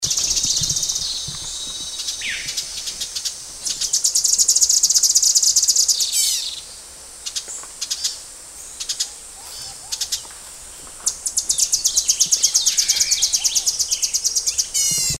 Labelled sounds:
Golden-hooded Tanager (Stilpnia larvata)
- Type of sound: call, song
- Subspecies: franciscae
- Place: Rincon, Puntarenas, Costa Rica
- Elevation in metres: 0
- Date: 2012-07-03
- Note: Two birds on the slope above the mangroves after playback of XC101414